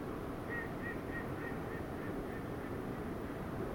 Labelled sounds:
Mallard (Anas platyrhynchos)
- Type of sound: flight call
- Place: Armorique Natural Regional Park (near Ouessant), Finistère, Bretagne, France
- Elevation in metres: 20
- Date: 2018-10-07 05:00